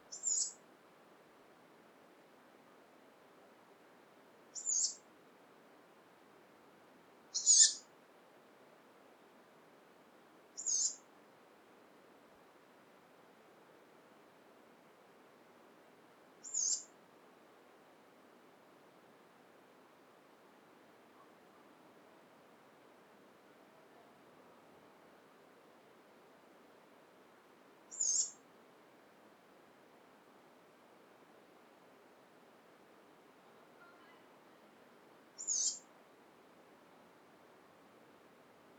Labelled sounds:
Tawny Owl (Strix aluco)
- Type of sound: begging call